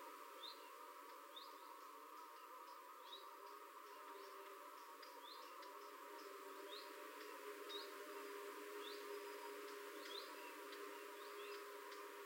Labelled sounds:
Eurasian Blackcap (Sylvia atricapilla)